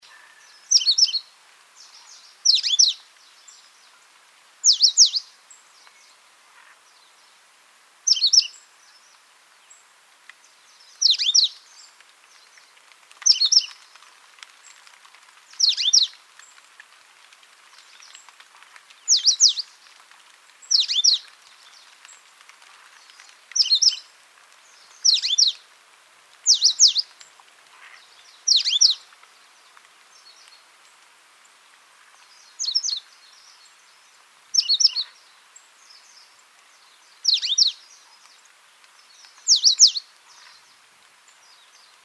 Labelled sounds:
Coal-crested Finch (Charitospiza eucosma)
- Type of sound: song
- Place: Chapada dos Guimarães, north of Cuiabá, MT, Brazil
- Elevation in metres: 720
- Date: 2006-10-11 07:30
- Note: A male singing from top of 3m bush